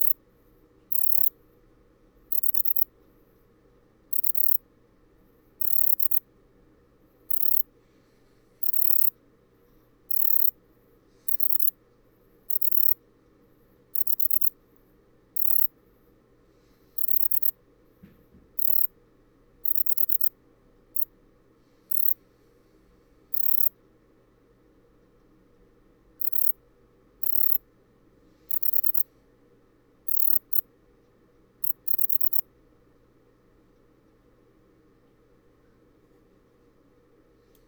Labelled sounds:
Bicolorana bicolor
- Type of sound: calling song